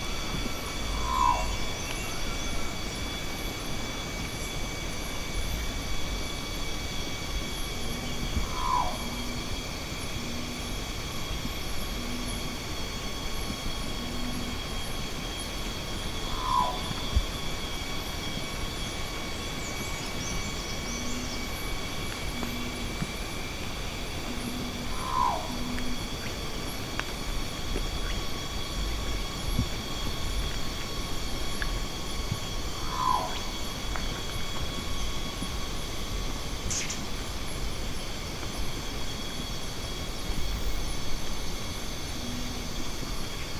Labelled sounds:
Paradise Drongo (Dicrurus megarhynchus)
- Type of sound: call